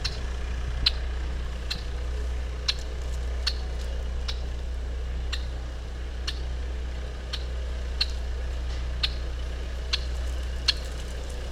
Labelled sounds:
Hooded Oriole (Icterus cucullatus)
- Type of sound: call